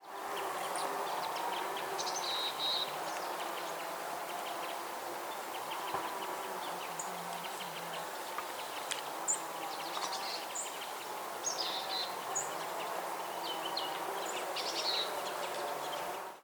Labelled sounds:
Cassia Crossbill (Loxia sinesciuris)
- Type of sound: call
- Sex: female, male
- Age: adult
- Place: Porcupine Springs CG, Cassia Cty, Idaho, United States
- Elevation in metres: 2100
- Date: 2018-07-27 9:47
- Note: natural vocalization of three adults foraging in pine trees, same birds as XC538951